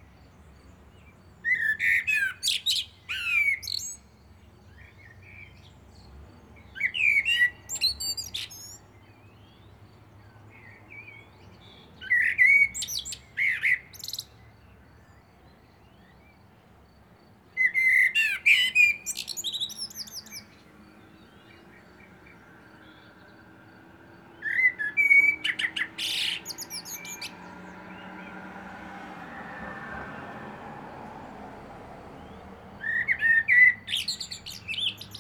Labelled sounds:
Common Blackbird (Turdus merula)
- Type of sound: song